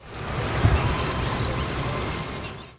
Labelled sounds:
Citrine Wagtail (Motacilla citreola)
- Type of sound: call
- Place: Zainabad, Gujarat, India
- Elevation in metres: 20
- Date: 2013-12-17 07:00